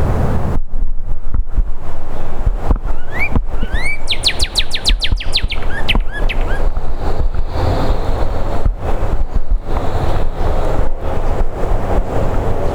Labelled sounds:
Northern Cardinal (Cardinalis cardinalis)